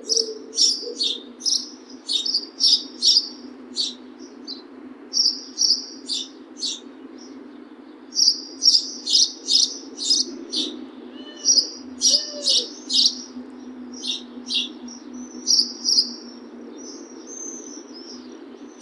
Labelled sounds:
House Sparrow (Passer domesticus)